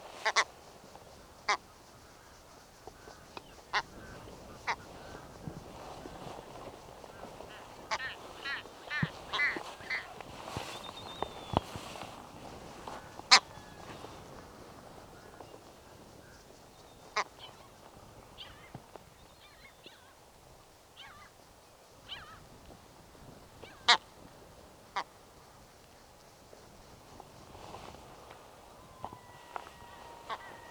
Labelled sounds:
Great Skua (Stercorarius skua)
- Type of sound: alarm call, call, flight call, song
- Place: Eastern Region, Iceland
- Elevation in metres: 10
- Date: 2018-08-02 20:00